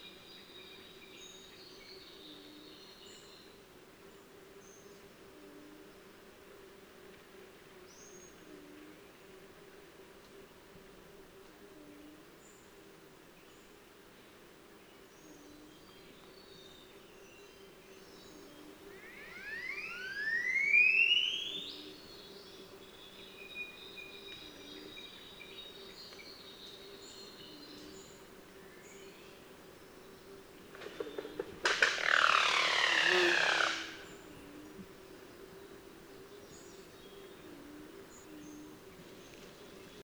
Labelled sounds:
Highland Guan (Penelopina nigra)